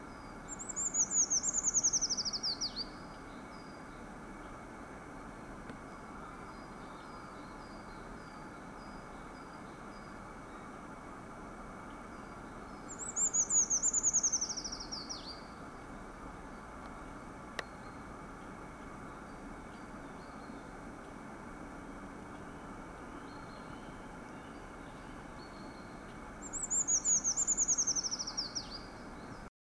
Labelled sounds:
Eurasian Treecreeper (Certhia familiaris)
- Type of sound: song
- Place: Dubna, Gorod Dubna, Moscow Oblast, Russian Federation
- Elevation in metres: 120
- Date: 2024-03-26 10:01